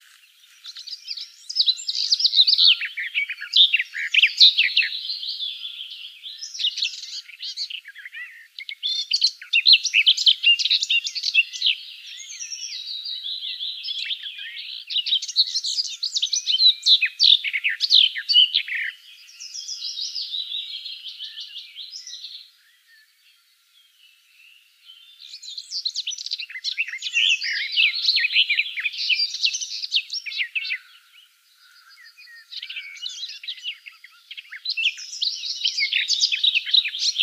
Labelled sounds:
Garden Warbler (Sylvia borin)
- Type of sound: song
- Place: Augsburg, Siebentischwald, (Maglaue), Germany
- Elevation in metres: 500
- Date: 2013-05-18 08:00
- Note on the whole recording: in mixed forest - bird was perched in bushes near an open area - (probably) same bird as XC134140